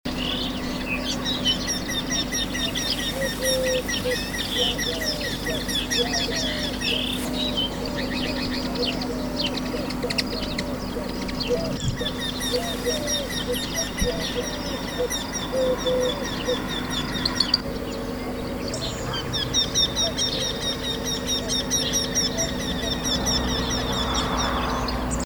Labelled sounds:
Eurasian Wryneck (Jynx torquilla)
- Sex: male
- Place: Miranda do Douro, Miranda do Douro, Bragança, Portugal
- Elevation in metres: 750
- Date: 2015-05-01 11:00